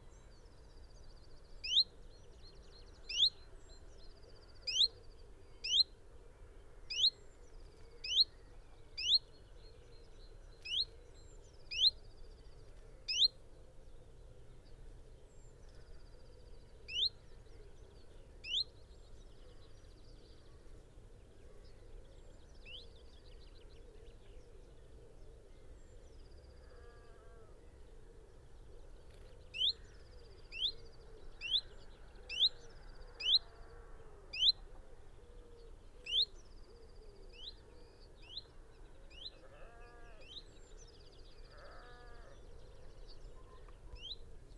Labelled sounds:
Common Chiffchaff (Phylloscopus collybita)
- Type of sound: call